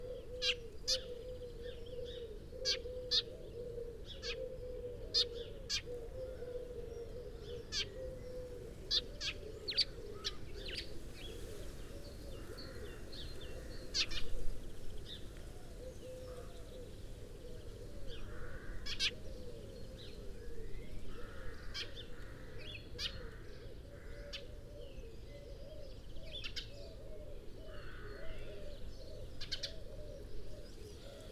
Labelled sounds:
Eurasian Tree Sparrow (Passer montanus)
- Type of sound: call
- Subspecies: montanus
- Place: Great Britain (near Helperthorpe), North Yorkshire, England, United Kingdom
- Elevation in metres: 80
- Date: 2019-03-17 05:25